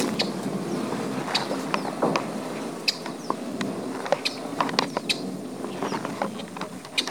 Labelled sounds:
Sakalava Rail (Zapornia olivieri)
- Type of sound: alarm call, call
- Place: Mitsinjo, Mahajanga, Madagascar
- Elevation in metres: 10
- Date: 2013-01-09 05:30